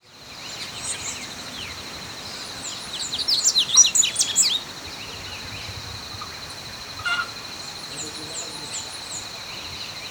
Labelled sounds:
Yellow-bellied Seedeater (Sporophila nigricollis)
- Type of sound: call, song
- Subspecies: nigricollis
- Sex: male
- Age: adult
- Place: Cacique Térama Natural reserve, vereda Térama, El Peñón, Cundinamarca, Colombia
- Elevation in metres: 1500
- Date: 2021-05-09 06:00